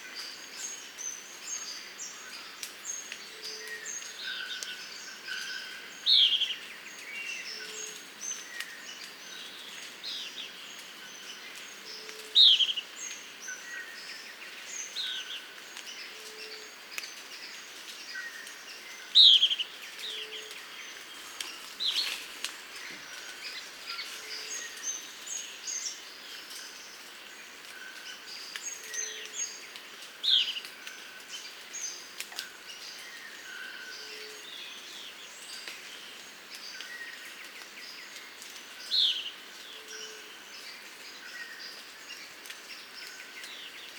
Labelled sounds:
Euler's Flycatcher (Lathrotriccus euleri)
- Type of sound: song